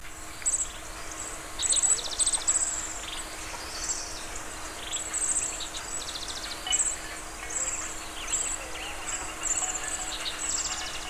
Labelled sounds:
American Bushtit (Psaltriparus minimus)
- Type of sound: ID certainty 100%. (Archiv. tape 101 side B track 8 seq. A)